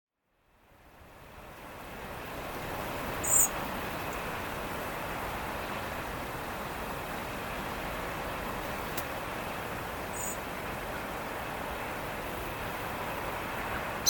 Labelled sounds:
Common Blackbird (Turdus merula)
- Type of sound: call
- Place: Case Giutte, Mele, Liguria, Italy
- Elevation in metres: 340
- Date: 2021-01-07 17:02